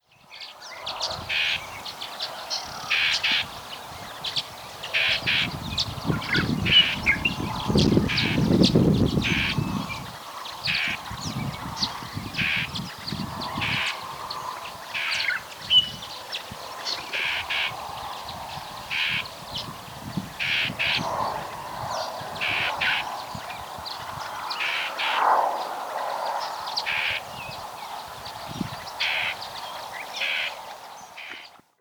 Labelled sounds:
Common Whitethroat (Curruca communis)
- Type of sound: alarm call
- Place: Klerksdorp, Southern DC, North West, South Africa
- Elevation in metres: 1300
- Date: 2019-04-04 06:30